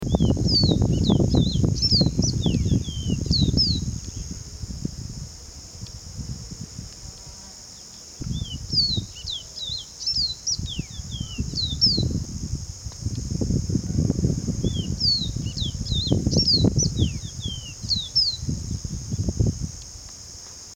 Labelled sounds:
Copper Seedeater (Sporophila bouvreuil)
- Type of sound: song
- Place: Dourado, São Paulo, Brazil
- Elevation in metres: 460
- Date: 2014-01-06 09:30